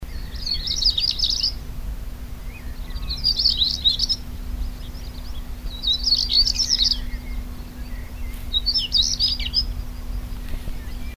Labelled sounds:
European Stonechat (Saxicola rubicola)
- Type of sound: song
- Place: Wilchingen, Unterklettgau, Schaffhausen, Switzerland
- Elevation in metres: 440
- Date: 2018-04-22 05:30
- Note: 2 Ind